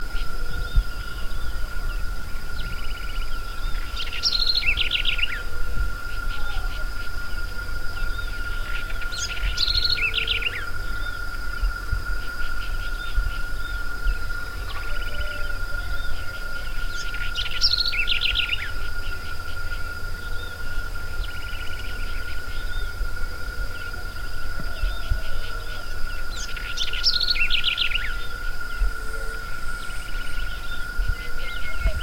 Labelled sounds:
House Wren (Troglodytes aedon)
- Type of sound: song
- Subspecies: musculus
- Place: Paragominas, PA, Brazil, Bacia 547
- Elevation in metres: 547